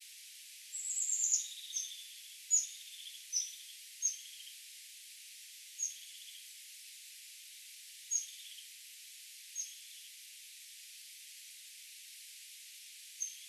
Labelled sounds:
European Crested Tit (Lophophanes cristatus)
- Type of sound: call
- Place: Stadtwald Augsburg, WEST OF LANGES GERÄUMT, Germany
- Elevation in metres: 500
- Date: 2015-07-19 05:30
- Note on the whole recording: in mixed forest -- 'sound was trapped' ---